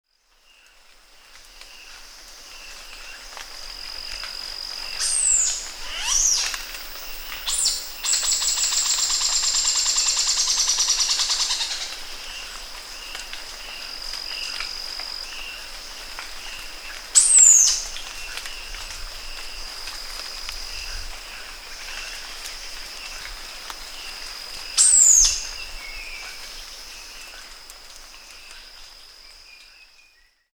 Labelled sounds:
Scale-feathered Malkoha (Dasylophus cumingi)
- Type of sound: song
- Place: Luzon, Cagayan Province, Isabella, Sierra Madre Mts., Mt. Hamut, Philippines
- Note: lost the original and this is a copy kindly provided to me by Des Allen